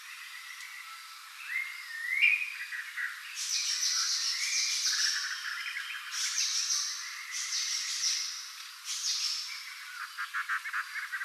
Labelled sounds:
Tanzanian Illadopsis (Illadopsis distans)
- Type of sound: song